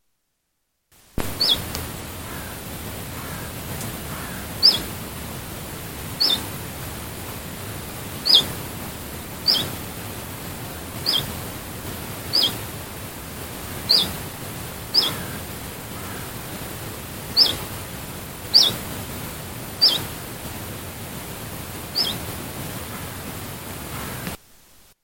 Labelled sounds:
Common Chiffchaff (Phylloscopus collybita)
- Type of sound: call
- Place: Tidaholm Municipality, Västra Götalands län, Sweden
- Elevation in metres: 150
- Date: 2019-09-22 08:30